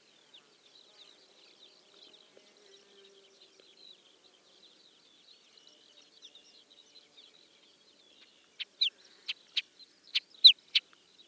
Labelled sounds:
Isabelline Wheatear (Oenanthe isabellina)